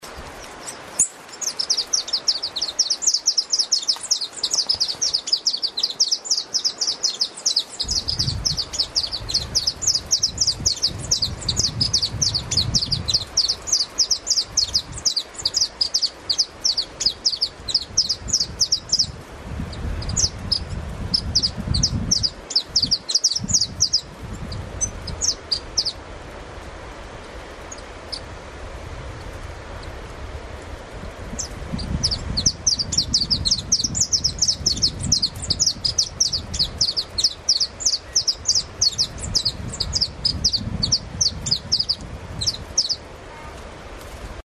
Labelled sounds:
Glossy Flowerpiercer (Diglossa lafresnayii)
- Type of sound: song
- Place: Parque Nacional Cayambe Coca - Laguna San Marcos, Ecuador
- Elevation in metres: 3400
- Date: 2012-08-15 08:30